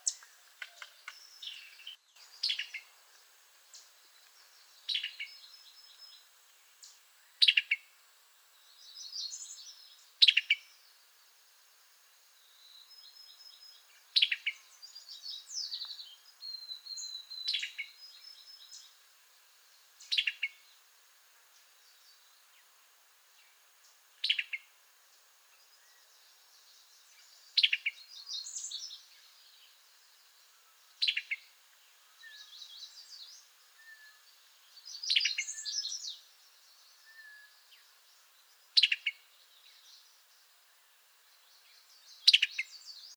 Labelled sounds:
Summer Tanager (Piranga rubra)
- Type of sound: call